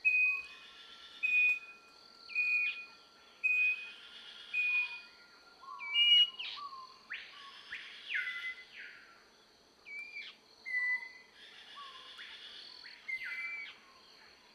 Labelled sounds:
Southern Nightingale-Wren (Microcerculus marginatus)
- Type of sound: song